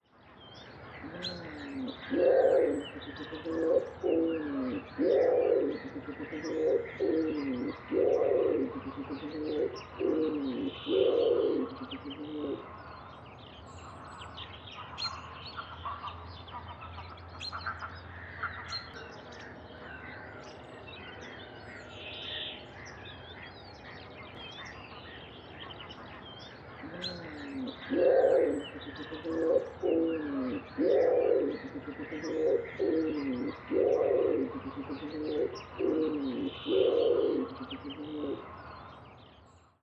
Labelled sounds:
Common Wood Pigeon (Columba palumbus)
- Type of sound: song
- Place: Ratuträsket, Robertsfors Ö, Robertsfors Municipality, Västerbotten County, Sweden
- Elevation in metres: 20
- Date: 2022-04-25 05:00